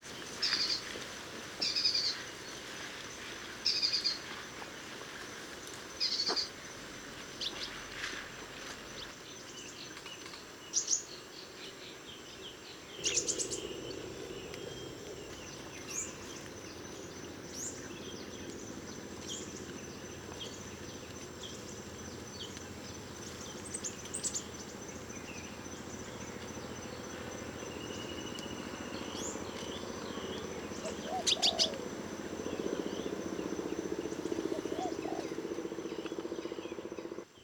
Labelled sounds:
Van Hasselt's Sunbird (Leptocoma brasiliana)
- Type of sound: call
- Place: Cat Tien National Park, Cochinchina, Vietnam
- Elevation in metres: 70
- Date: 2013-01-01 08:28